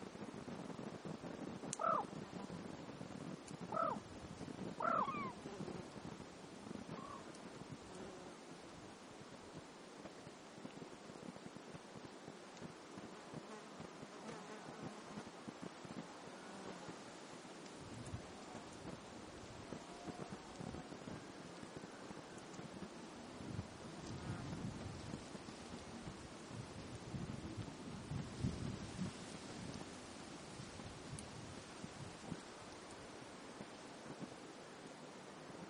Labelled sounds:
Northern Raven (Corvus corax)
- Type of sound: call